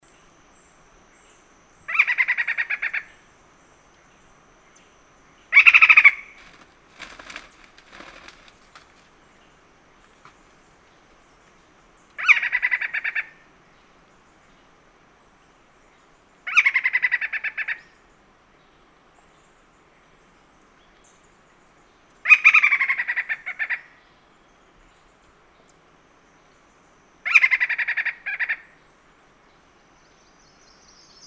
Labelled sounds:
Golden-headed Quetzal (Pharomachrus auriceps)
- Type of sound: call
- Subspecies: auriceps
- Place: Tandayapa Valley, Pichincha, Ecuador
- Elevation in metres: 1800
- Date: 2012-01-14 11:15
- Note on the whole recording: Response to whistled imitation of song by male